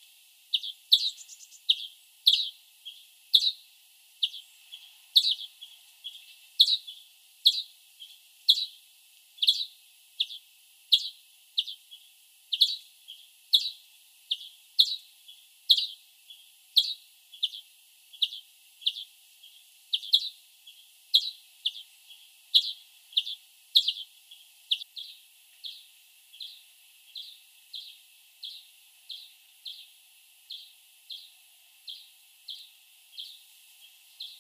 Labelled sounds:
European Greenfinch (Chloris chloris)